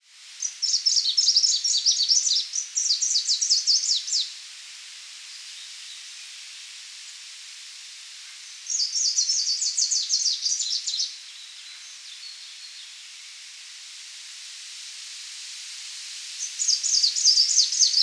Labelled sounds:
Greenish Warbler (Phylloscopus trochiloides)
- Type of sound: song
- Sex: male
- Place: Haninge Municipality, Stockholms län, Sweden
- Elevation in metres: 50
- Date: 2023-06-16 16:30